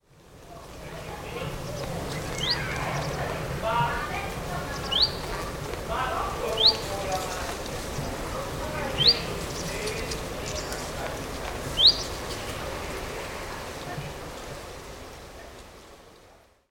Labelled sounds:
Common Chiffchaff (Phylloscopus collybita)
- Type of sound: call
- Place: San Giovanni in Persiceto, Provincia di Modena, Emilia-Romagna, Italy
- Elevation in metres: 30
- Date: 2020-10-10 13:03